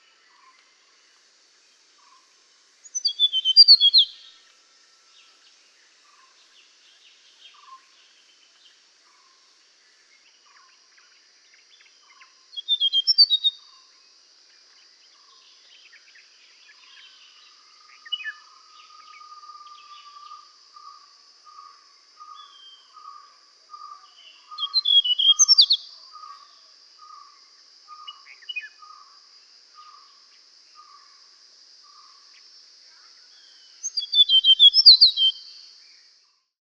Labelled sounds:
Tickell's Blue Flycatcher (Cyornis tickelliae)
- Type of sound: song